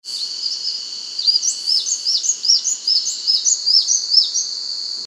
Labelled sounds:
Large-billed Scrubwren (Sericornis magnirostra)
- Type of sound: song
- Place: Witches Falls, Tamborine NP Qld, Australia
- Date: 2011-12-27 11:11